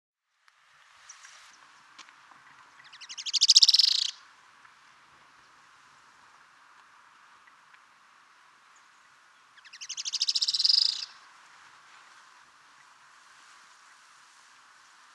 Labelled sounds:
Puna Canastero (Asthenes sclateri)